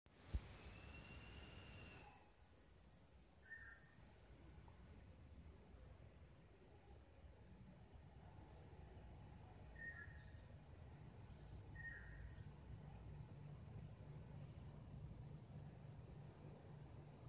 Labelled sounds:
Greater Racket-tailed Drongo (Dicrurus paradiseus)
- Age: adult
- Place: Thrikaripur, Kannur, Kerala, India
- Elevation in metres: 10
- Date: 2020-04-12 07:30
- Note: Drongos are known for their imitations. In this case, only greater racket-tailed drongo was visible in the direction of the sound. Also the sound faded with flight of the bird. Some existing recordings also match to this sound